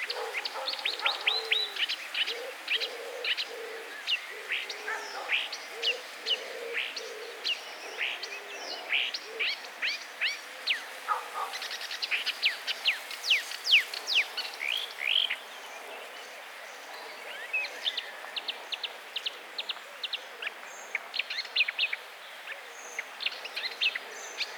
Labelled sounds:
Marsh Warbler (Acrocephalus palustris)
- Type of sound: song